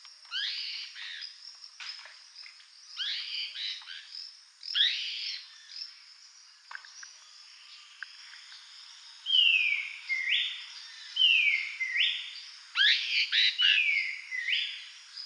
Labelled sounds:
Lesser Kiskadee (Philohydor lictor)
- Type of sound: call
- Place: R’o Yanayacu area near Muyuna lodge, Loreto, Peru
- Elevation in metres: 90
- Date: 2015-05-26 10:00